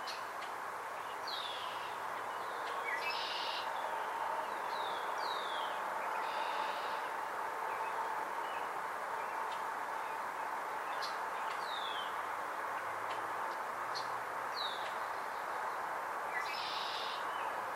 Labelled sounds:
Red-winged Blackbird (Agelaius phoeniceus)